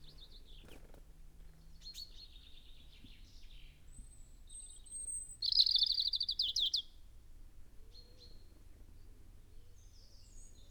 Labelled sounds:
European Robin (Erithacus rubecula)
- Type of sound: song